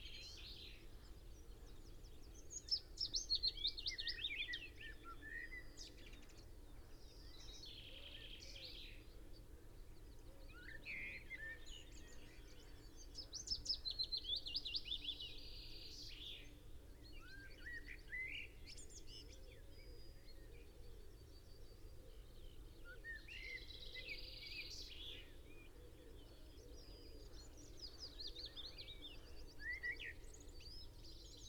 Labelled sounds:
Willow Warbler (Phylloscopus trochilus)
- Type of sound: song
- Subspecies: trochilus
- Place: Ryedale District, (near Helperthorpe), North Yorkshire, England, United Kingdom
- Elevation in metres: 80
- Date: 2019-06-01 05:56
- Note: Willow warbler song ... not filtered ... parabolic ... background noise ... bird visiting nest site